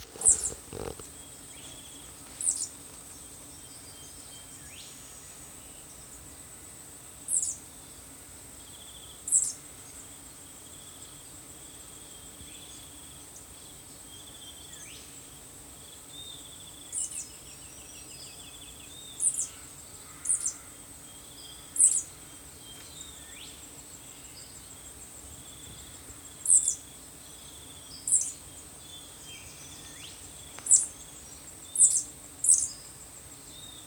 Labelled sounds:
Superb Fairywren (Malurus cyaneus)
- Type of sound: alarm call, call
- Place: Latrobe, Latrobe Council, Tasmania, Australia
- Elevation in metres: 20
- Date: 2017-04-13 09:00